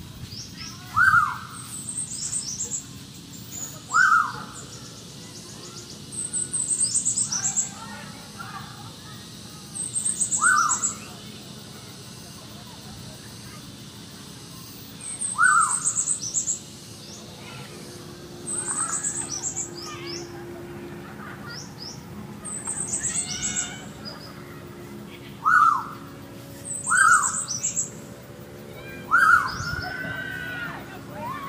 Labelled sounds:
Asian Koel (Eudynamys scolopaceus)
- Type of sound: call